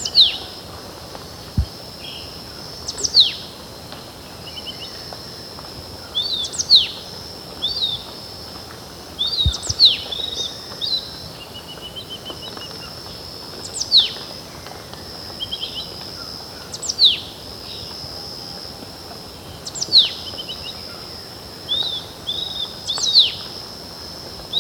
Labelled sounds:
White-lored Euphonia (Euphonia chrysopasta)
- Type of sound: song